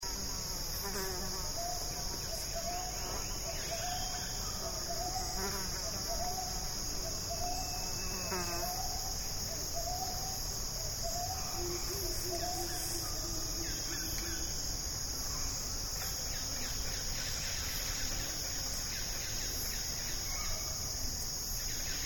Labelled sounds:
Sultan's Cuckoo-Dove (Macropygia doreya)
- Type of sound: call
- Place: Foli, Halmahera, Indonesia
- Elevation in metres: 150
- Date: 2011-08-22 05:50